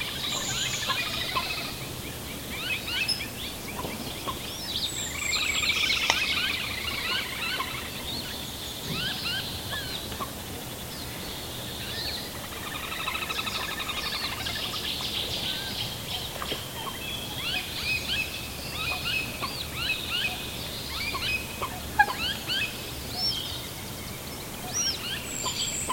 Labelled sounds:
Little Grebe (Tachybaptus ruficollis)